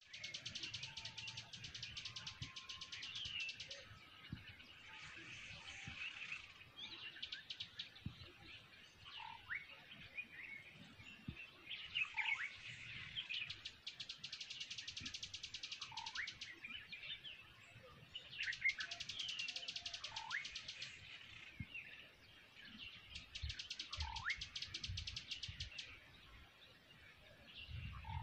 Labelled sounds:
Singing Cisticola (Cisticola cantans)
- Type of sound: call
- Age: adult
- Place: Mandegee farm, oloitoktok, Kenya
- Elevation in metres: 1500
- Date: 2021-02-20 10:36
- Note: at the bank of the tsavo river